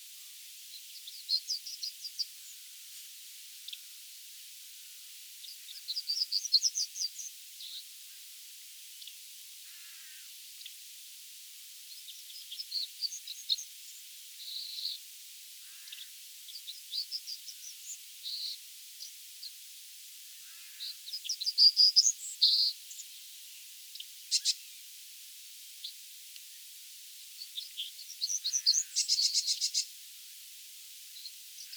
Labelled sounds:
Yellowhammer (Emberiza citrinella)
- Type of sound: song, subsong becoming louder to song
- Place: Lachaussée, Meuse, Grand Est, France
- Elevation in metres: 220
- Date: 2017-02-18 09:30